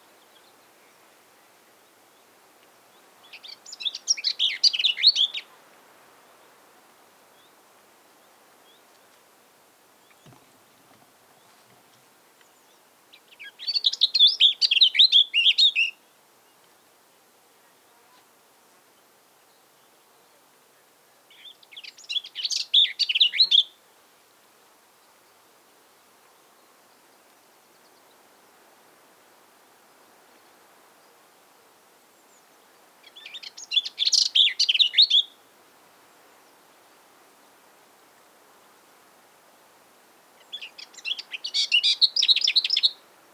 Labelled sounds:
Lesser Whitethroat (Curruca curruca)
- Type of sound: song